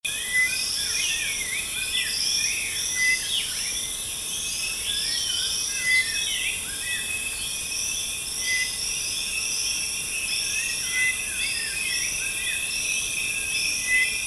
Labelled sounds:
Dark Batis (Batis crypta)
- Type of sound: call
- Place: Kisinga Rugaro Forest Reserve (aka - Kisinga Lugano), Tanzania
- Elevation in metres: 2160
- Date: 1992-02-08 06:21